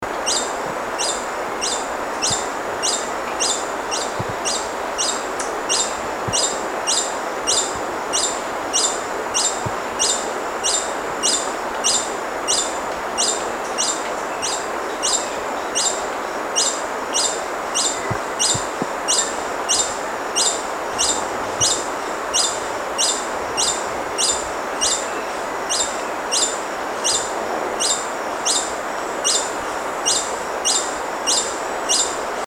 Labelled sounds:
Long-billed Hermit (Phaethornis longirostris)
- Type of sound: song
- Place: Puntarenas, Costa Rica
- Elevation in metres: 260
- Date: 2019-07-26 06:30